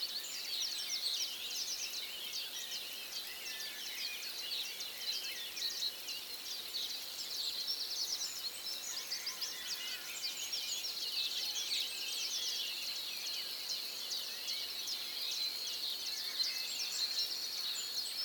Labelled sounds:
Savi's Warbler (Locustella luscinioides)